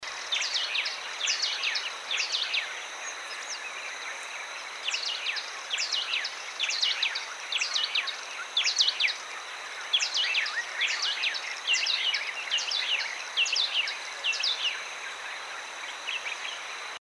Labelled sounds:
Chubb's Cisticola (Cisticola chubbi)
- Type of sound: song
- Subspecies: chubbi
- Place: Big clearing near Rondo, Kakamega Forest, Kakamega County, Kenya
- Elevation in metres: 1600
- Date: 2018-11-24 07:25